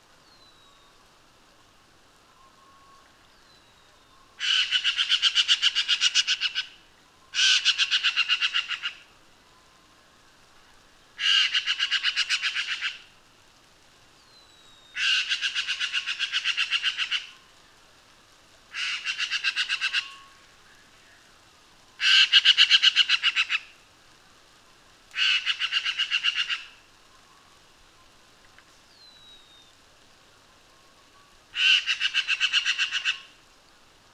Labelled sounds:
Red-billed Blue Magpie (Urocissa erythroryncha)
- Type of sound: call